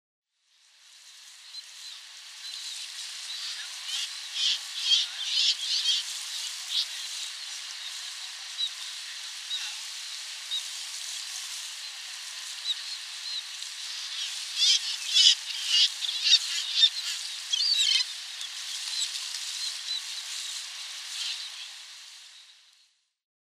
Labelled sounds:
Black-legged Kittiwake (Rissa tridactyla)
- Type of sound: flightcalls
- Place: North sea: Voordelta - Stellendam, Netherlands
- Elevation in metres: 0
- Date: 2012-01-15 14:00
- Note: Two types of calls, the high pitched 'ie'-call was mainly a contactcall of juveniles, the other call more agressive call when fighting for food. Recorded from a boat